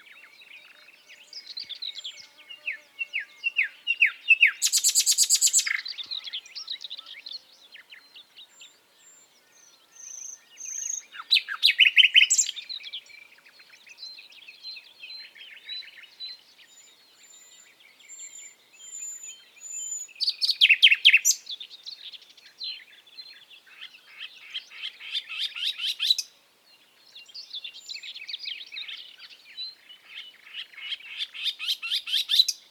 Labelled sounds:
Common Nightingale (Luscinia megarhynchos)
- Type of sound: song